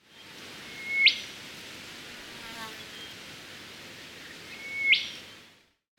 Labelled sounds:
Rufous Whistler (Pachycephala rufiventris)
- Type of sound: call
- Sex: male
- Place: Irymple, New South Wales, Australia
- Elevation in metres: 190
- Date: 2013-10-10 09:30